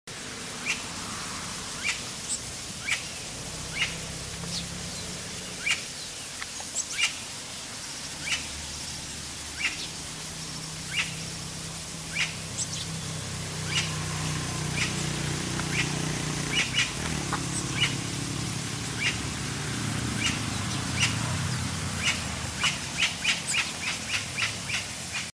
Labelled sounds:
Colombian Chachalaca (Ortalis columbiana)
- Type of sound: call
- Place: Quinchía, Risaralda, Colombia
- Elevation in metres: 2000
- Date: 2018-11-11 17:00